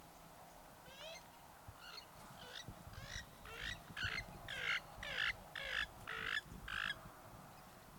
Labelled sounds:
Western Swamphen (Porphyrio porphyrio)
- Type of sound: call
- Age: adult
- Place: Saintes-Maries-de-la-Mer, Bouches-du-Rhône, Provence-Alpes-Côte d'Azur, France
- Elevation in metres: 0
- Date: 2020-10-18 19:53
- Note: Many different individuals at this place, i heard a lot of interaction and probable social calls